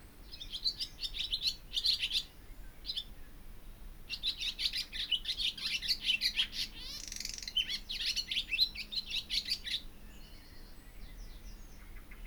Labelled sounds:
Barn Swallow (Hirundo rustica)
- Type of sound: song